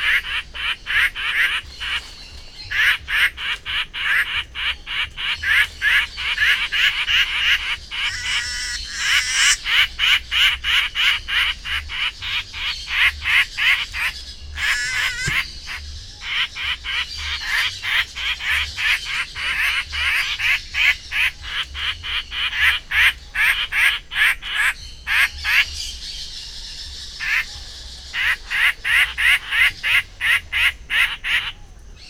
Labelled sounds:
Yellow-billed Cacique (Amblycercus holosericeus)
- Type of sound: call